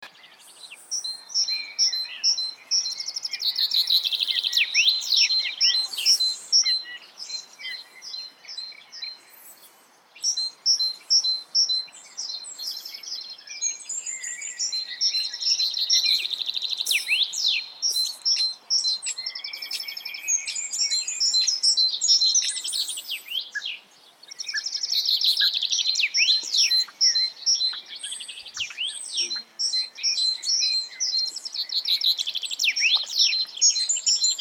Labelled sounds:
Great Tit (Parus major)
- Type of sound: call
- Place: Bobingen / Schwettinger -in Bayern, Germany
- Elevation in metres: 516
- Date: 2018-05-13